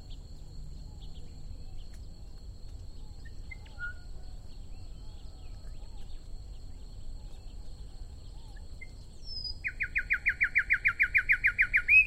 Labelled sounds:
Banded Wren (Thryophilus pleurostictus)
- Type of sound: song